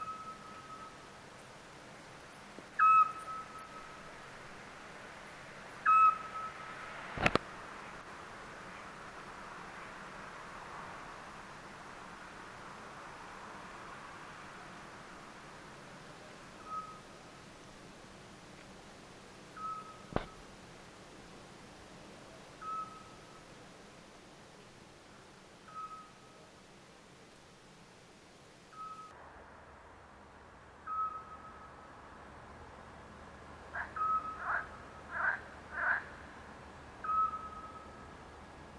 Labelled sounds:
Eurasian Scops Owl (Otus scops)
- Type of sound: song